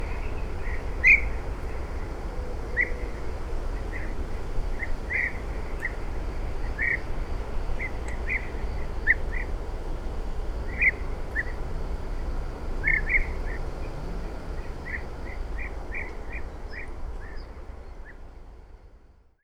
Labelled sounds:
European Bee-eater (Merops apiaster)
- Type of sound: flight call
- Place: Hyères, Var, Provence-Alpes-Côte d'Azur, France
- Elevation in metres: 0
- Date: 2020-04-30 17:03